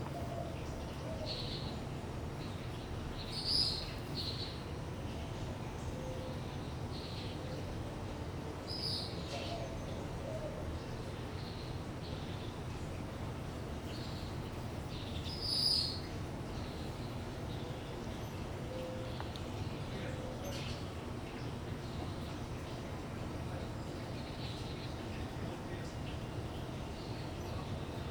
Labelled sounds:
Antillean Nighthawk (Chordeiles gundlachii)
- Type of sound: call